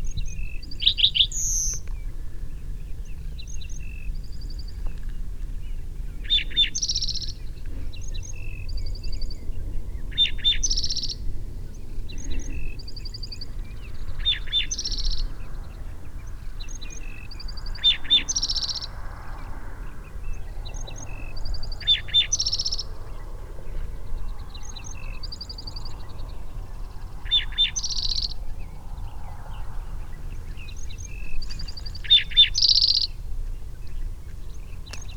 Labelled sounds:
Spotted Towhee (Pipilo maculatus)